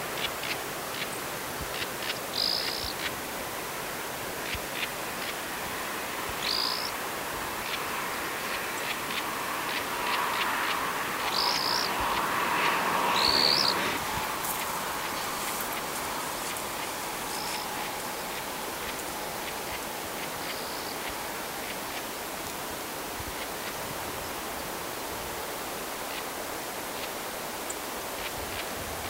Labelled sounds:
Yellow-billed Tit-Tyrant (Anairetes flavirostris)